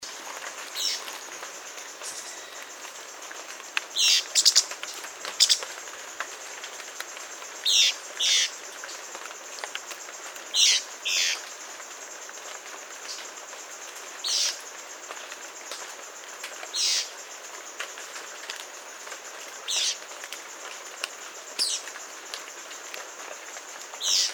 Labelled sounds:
Star-throated Antwren (Rhopias gularis)
- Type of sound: call
- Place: Parque do Zizo, Sao Paulo state, Brazil
- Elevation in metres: 700
- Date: 2006-05-06 11:28